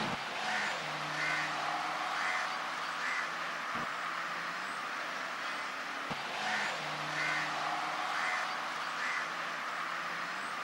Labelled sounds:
House Crow (Corvus splendens)
- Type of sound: call
- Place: Cape Town, Cape Town, Western Cape, South Africa
- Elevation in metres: 40
- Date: 2015-07-05 11:30
- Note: Single bird seen calling from a tree near a taxi rank near the airport. Call has been filtered and repeated